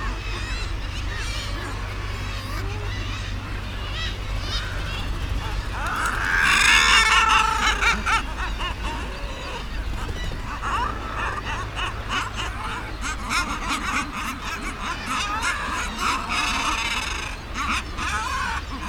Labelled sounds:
Common Murre (Uria aalge)
- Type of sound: call